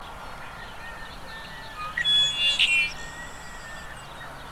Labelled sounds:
Red-winged Blackbird (Agelaius phoeniceus)